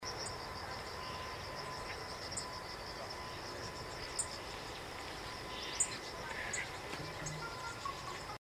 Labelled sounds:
Yellow-browed Bunting (Emberiza chrysophrys)
- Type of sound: call, flight call
- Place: Tongzhou Grand Canal Forest Park, Beijing, China
- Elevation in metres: 30
- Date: 2023-08-27 8:56